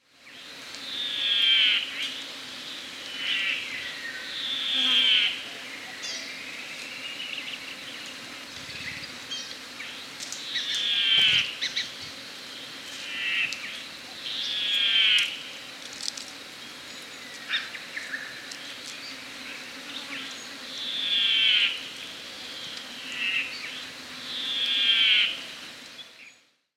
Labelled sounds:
Shining Flycatcher (Myiagra alecto)
- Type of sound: call
- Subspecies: melvillensis
- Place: Mount Bundey, Northern Territory, Australia
- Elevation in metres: 20
- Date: 2012-10-27 16:30